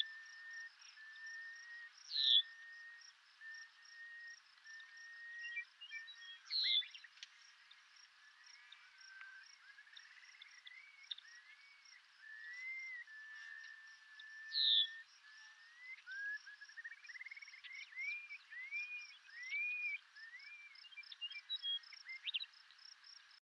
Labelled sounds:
Long-billed Curlew (Numenius americanus)
- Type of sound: song